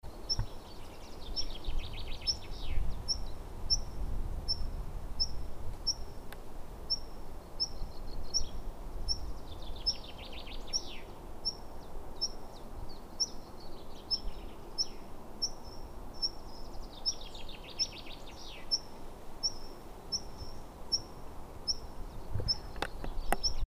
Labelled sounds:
Tree Pipit (Anthus trivialis)
- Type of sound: alarm call
- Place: Dinant, Namur, Wallonie, Belgium
- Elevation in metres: 240
- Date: 2019-07-09 11:00